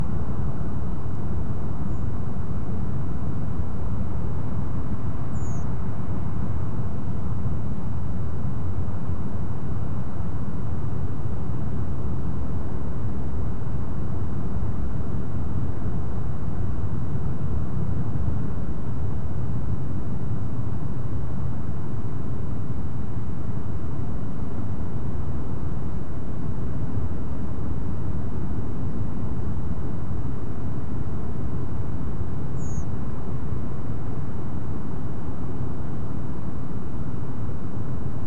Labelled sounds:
Redwing (Turdus iliacus)
- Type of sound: nocturnal flight call
- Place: Tory Island, County Donegal, County Donegal, Ireland
- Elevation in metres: 10
- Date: 2021-10-28 03:00